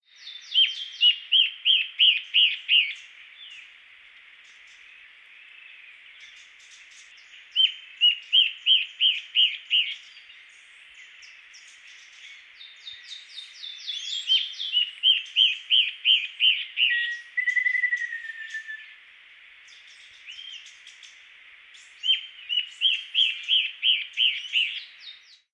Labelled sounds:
Yellow-breasted Warbling Antbird (Hypocnemis subflava)
- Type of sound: song
- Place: Villa Rica Coffee plantations, Pasco, Peru
- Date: 2008-08-02 08:30